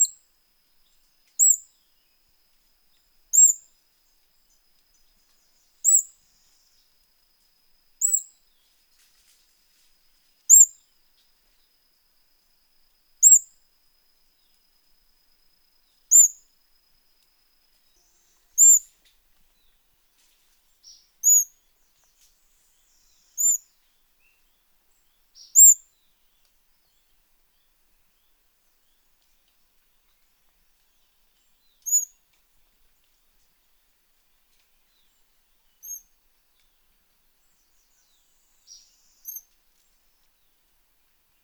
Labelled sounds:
Scarlet-breasted Fruiteater (Pipreola frontalis)
- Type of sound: call